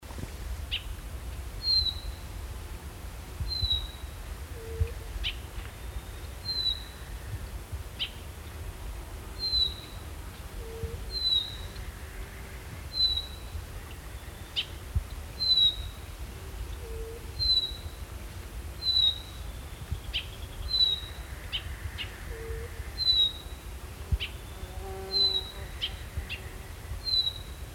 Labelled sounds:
Blue-naped Chlorophonia (Chlorophonia cyanea)
- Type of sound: call, song
- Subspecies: psittacina
- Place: Magdalena: San Lorenzo ridge, Sierra Nevada de Santa Marta, Colombia
- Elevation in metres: 2175
- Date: 2007-02-05 16:40
- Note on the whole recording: Humid forest. Krabbe (2008) cut 3. Tape reference: A 72-94